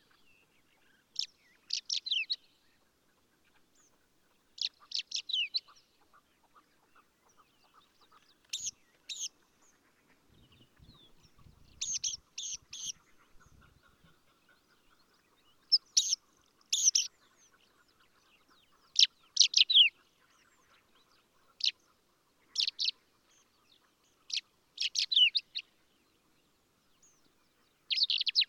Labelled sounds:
Pied Wheatear (Oenanthe pleschanka)
- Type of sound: song
- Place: Tadzhyzaray, Kazakhstan
- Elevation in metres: 815
- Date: 2011-04-19 07:30
- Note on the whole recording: male, direct imitation of migration Tree Pipits